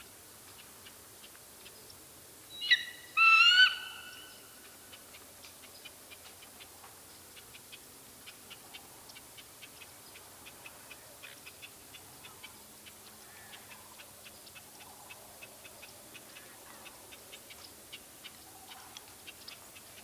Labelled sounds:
Bald Eagle (Haliaeetus leucocephalus)